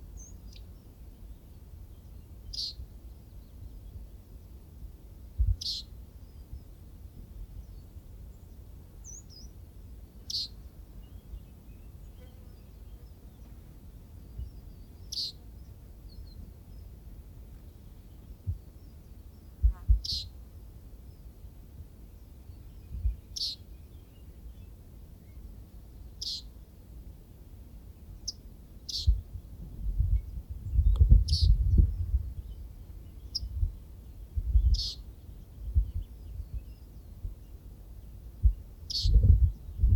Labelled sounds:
Yellowhammer (Emberiza citrinella)
- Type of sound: call